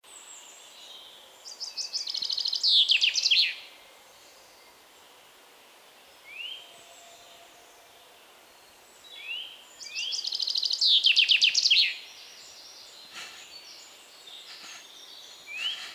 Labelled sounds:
Common Chaffinch (Fringilla coelebs)
- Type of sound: song
- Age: adult
- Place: Forest between Dünnwald, Schlebusch and Schildgen, Germany
- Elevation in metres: 80
- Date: 2021-05-06 12:01